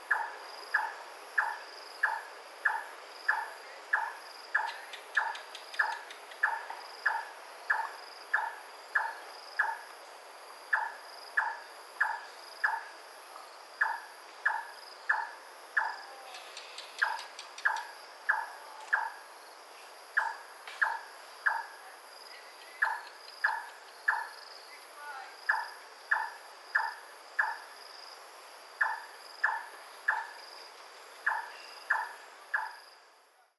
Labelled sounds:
Large-tailed Nightjar (Caprimulgus macrurus)
- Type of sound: song